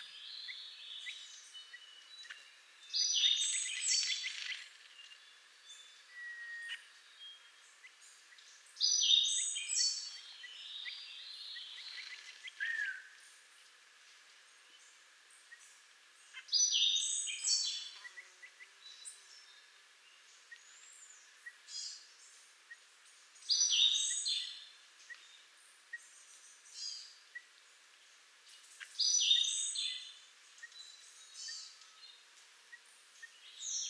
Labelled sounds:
Orange-billed Nightingale-Thrush (Catharus aurantiirostris)
- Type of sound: song